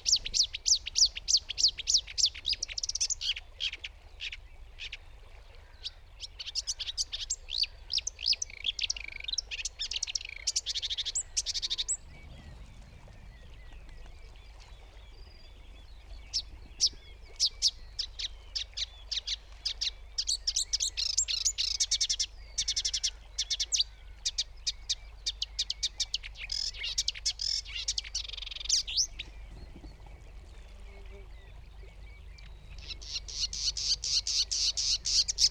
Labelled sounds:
Marsh Warbler (Acrocephalus palustris)
- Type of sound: song